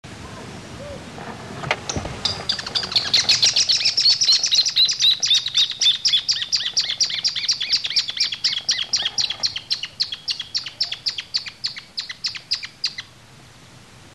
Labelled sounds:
Streak-fronted Thornbird (Phacellodomus striaticeps)
- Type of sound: call, song
- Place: Chuquisaca: N. of Tarabuco, Bolivia
- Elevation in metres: 3350
- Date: 1995-03-21 17:30
- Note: Ref.: NK CVIIIB 439-505